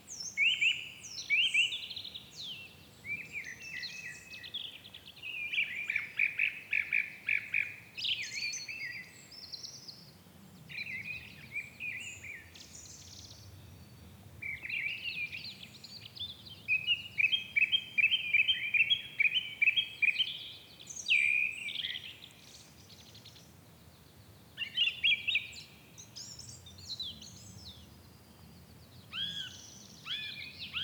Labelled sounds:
Song Thrush (Turdus philomelos)
- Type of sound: song